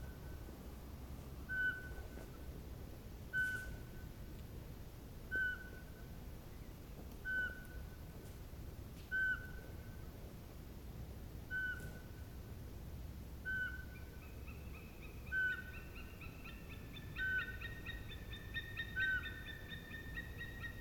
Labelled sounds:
Eurasian Pygmy Owl (Glaucidium passerinum)
- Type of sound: song
- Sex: male
- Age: adult
- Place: Niedersachsen, Germany
- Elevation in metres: 60
- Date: 2021-03-02 18:15